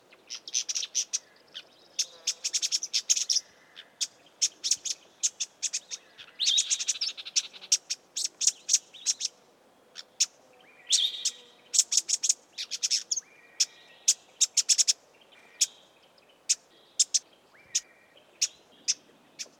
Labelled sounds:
Karoo Scrub Robin (Cercotrichas coryphoeus)
- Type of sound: alarm call
- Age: adult
- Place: Makana Local Municipality (near Glen Ambrose), Western District, Eastern Cape, South Africa
- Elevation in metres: 400
- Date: 2022-03-05 10:30
- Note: Scrub Robin making the scratchy alarm type call from under a bush on a warm calm autumn morning